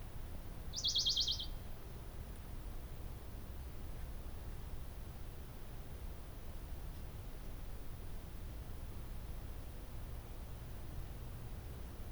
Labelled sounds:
Western Bonelli's Warbler (Phylloscopus bonelli)
- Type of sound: song
- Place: Rovereto, Provincia di Trento, Trentino-Alto Adige, Italy
- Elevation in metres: 550
- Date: 2017-05-26 14:00